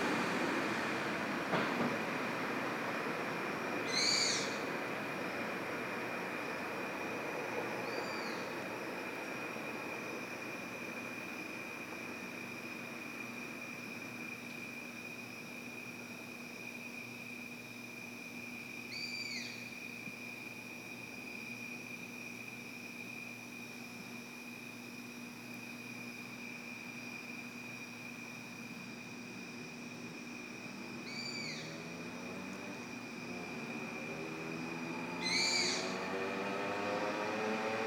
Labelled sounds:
Striped Owl (Asio clamator)
- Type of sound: call